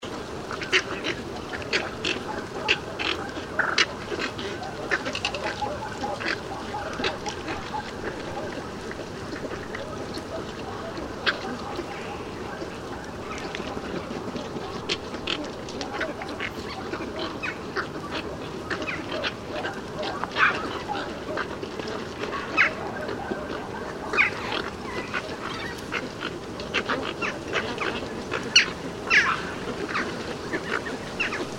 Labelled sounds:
Western Cattle Egret (Bubulcus ibis)
- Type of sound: call
- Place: Aiguamolls de Rufea, Segrià, Catalunya, Spain
- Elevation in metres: 130
- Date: 2015-03-14 18:30
- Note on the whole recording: Roost. Mainly Bubulcus ibis about 300 birds. At least 10 pairs of Ardea cinerea nesting (1:04 ; 1:14), Gallinula chloropus 0:03, Coloeus monedula 0:20, 0:23, 0:28... 0:35..., Anas platyrhynchos 1:18